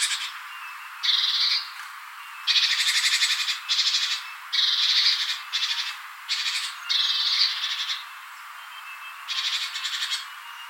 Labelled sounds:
Great Tit (Parus major)
- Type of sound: alarm call